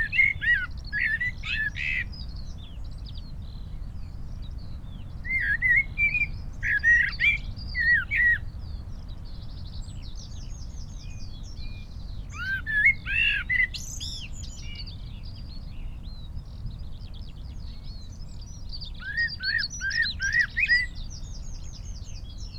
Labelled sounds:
Common Blackbird (Turdus merula)
- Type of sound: song